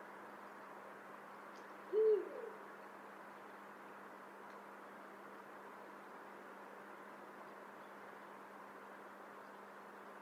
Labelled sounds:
Eurasian Eagle-Owl (Bubo bubo)